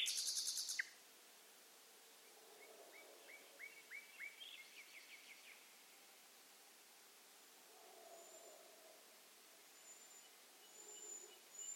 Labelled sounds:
Common Nightingale (Luscinia megarhynchos)
- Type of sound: song